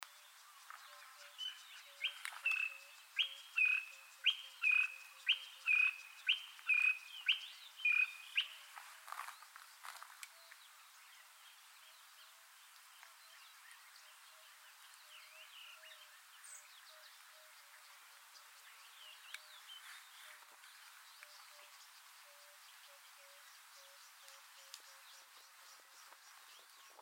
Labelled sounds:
Greater Honeyguide (Indicator indicator)
- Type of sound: call
- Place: Marloth Park, Mpumalanga, South Africa
- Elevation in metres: 240
- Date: 2018-11-16 08:30
- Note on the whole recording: Recorded but not seen. Familiar call, though